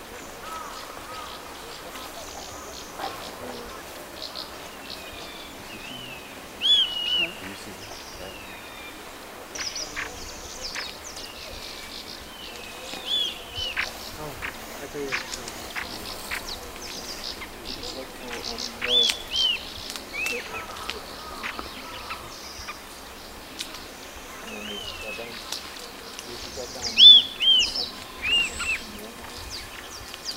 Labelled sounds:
Brown Parrotbill (Cholornis unicolor)